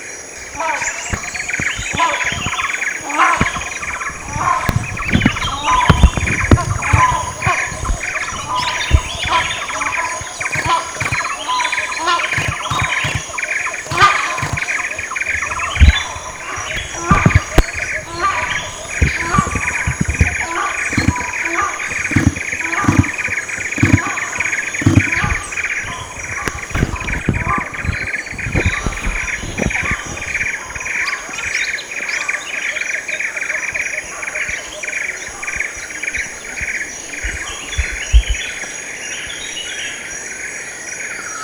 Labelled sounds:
Rhinoceros Hornbill (Buceros rhinoceros)
- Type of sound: song